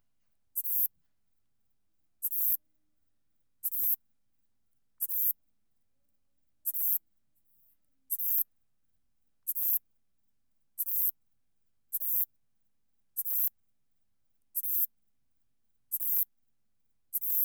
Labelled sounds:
Ephippiger diurnus
- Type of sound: calling song